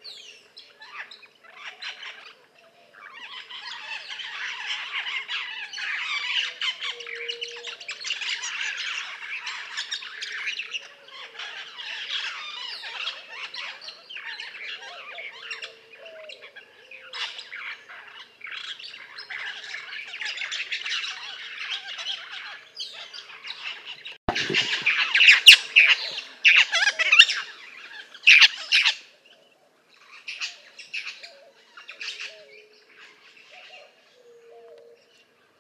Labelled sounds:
White-fronted Amazon (Amazona albifrons)
- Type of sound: call